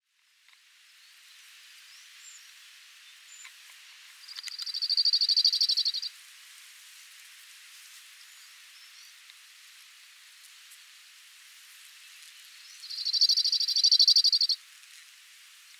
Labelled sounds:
Cirl Bunting (Emberiza cirlus)
- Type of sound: song
- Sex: male
- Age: adult
- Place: near East Prawle, Devon, England, United Kingdom
- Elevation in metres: 40
- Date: 2021-06-16 11:30
- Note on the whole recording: Processing applied: High pass filter and normalsed only. Bird seemed to be responding to another male singing some distance away, both is thick scrub on slopes close to the coast